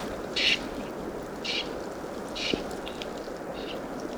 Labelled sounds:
Common Snipe (Gallinago gallinago)
- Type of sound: flight call
- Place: Informationstavle (near Brabrand), Aarhus, Central Denmark Region, Denmark
- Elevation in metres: 8
- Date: 2023-12-01 15:30
- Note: SNR 31dB(ISO/ITU)